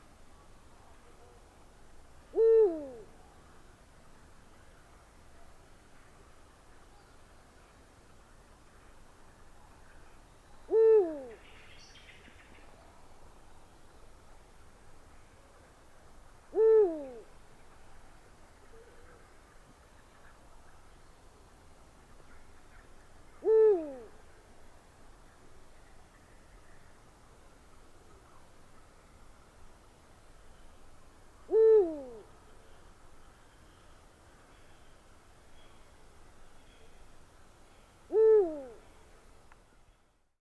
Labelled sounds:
Eurasian Eagle-Owl (Bubo bubo)
- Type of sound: song